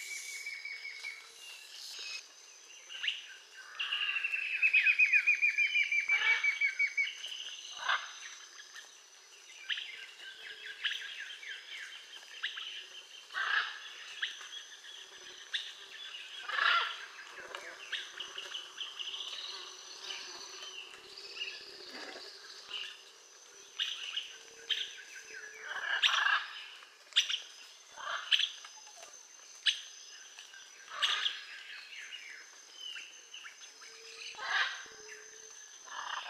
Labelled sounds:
Straight-billed Woodcreeper (Dendroplex picus)